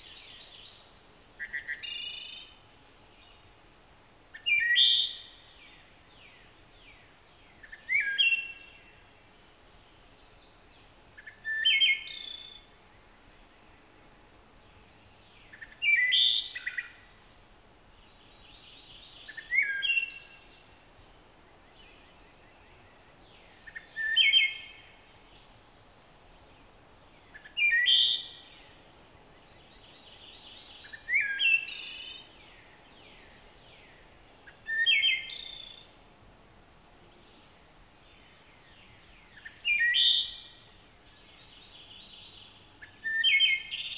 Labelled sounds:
Wood Thrush (Hylocichla mustelina)
- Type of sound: song